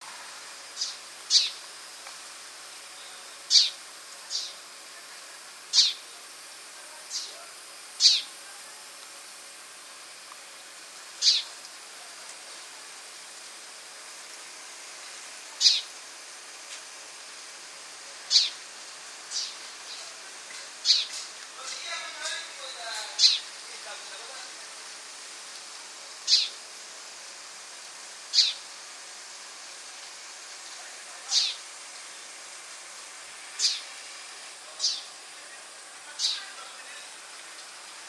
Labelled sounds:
Iago Sparrow (Passer iagoensis)
- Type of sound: call
- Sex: male
- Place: Aéroport Césaria Evora VXE (near São Pedro), São Vicente, Cape Verde
- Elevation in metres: 30
- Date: 2019-01-16 11:30